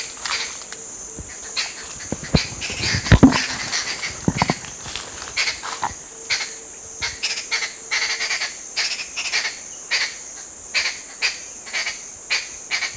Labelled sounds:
Blackcap Babbler (Turdoides reinwardtii)
- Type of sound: song